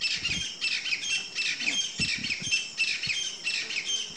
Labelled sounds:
Crested Francolin (Ortygornis sephaena)
- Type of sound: Song
- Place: Lake Chala, Tanzania
- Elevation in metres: 890
- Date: 2011-12-08 09:00